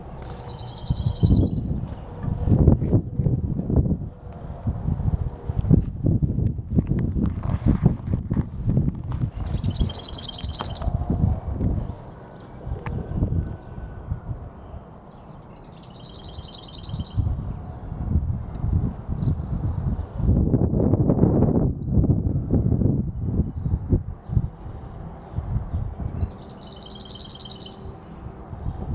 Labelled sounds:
Lesser Whitethroat (Curruca curruca)
- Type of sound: song
- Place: Rozvadiv, Mykolaivs'kyi district, L'vivs'ka oblast, Ukraine
- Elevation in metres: 260
- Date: 2021-05-01 09:30